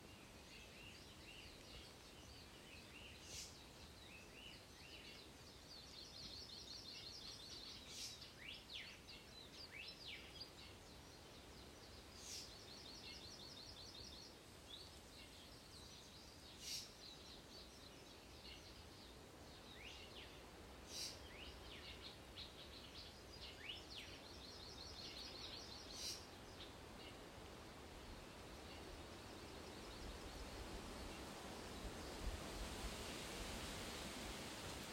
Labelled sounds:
Puaiohi (Myadestes palmeri)
- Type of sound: call
- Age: adult
- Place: Kauai County, Hawaii, United States
- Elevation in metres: 4000
- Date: 2023-05-22 09:30